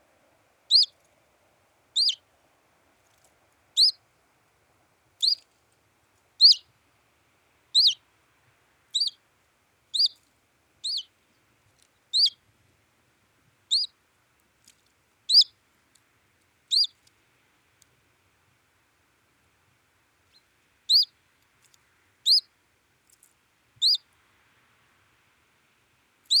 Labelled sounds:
Common Chiffchaff (Phylloscopus collybita)
- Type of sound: call